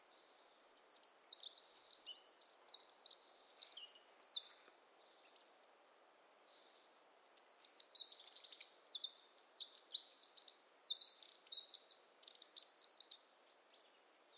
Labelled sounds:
Eurasian Wren (Troglodytes troglodytes)
- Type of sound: song
- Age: adult
- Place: Stolowe Mts. National Park, kłodzki, Województwo dolnośląskie, Poland
- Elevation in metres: 700
- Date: 2023-03-15 08:45
- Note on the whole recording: spruce forest, not a typical loud song (subsong?)